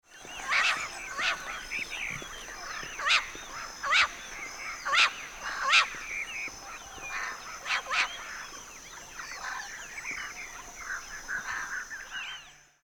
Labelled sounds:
Yellow-crowned Amazon (Amazona ochrocephala)
- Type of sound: flight call
- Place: Guyana Karasabai, Guyana
- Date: 2010-11-18